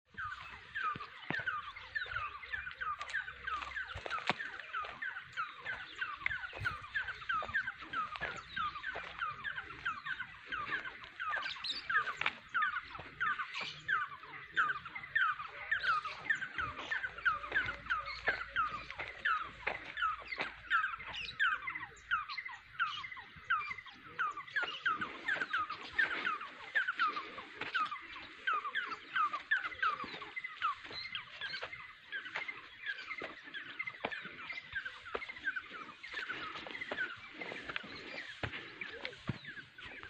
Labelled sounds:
Red-and-yellow Barbet (Trachyphonus erythrocephalus)
- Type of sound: song
- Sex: female, male
- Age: adult
- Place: Arusha, Arusha Rural, Arusha Region, Tanzania
- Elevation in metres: 1000
- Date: 2021-06-04 10:07
- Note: several calling on top of a small tree